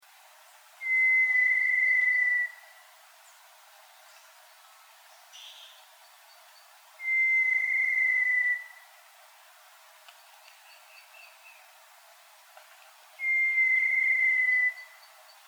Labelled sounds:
Little Tinamou (Crypturellus soui)
- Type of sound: song
- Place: Reserva Natural da Vale - Linhares, Espirito Santo, Brazil
- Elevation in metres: 70
- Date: 2019-07-15 07:14